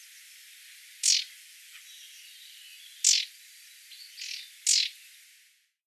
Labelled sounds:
Moltoni's Warbler (Curruca subalpina)
- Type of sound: call
- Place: Galéria, Haute-Corse, Corse, France
- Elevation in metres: 240
- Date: 2015-05-09 19:30